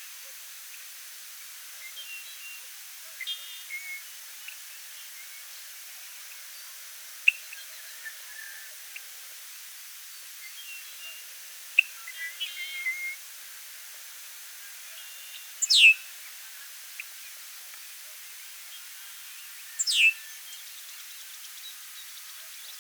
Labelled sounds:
Red-winged Blackbird (Agelaius phoeniceus)
- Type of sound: call